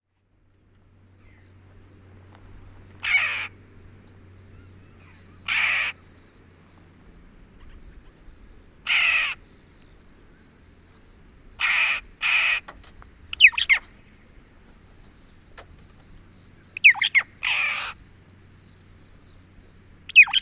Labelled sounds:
Red-billed Chough (Pyrrhocorax pyrrhocorax)
- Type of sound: call
- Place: Talbiun Lodge, Khujirt, Övörkhangai, Mongolia
- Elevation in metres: 1600
- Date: 2019-07-16 21:00
- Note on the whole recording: Three birds, one calling loudly whilst perched at close range on fence at dusk. Also Pacific Swift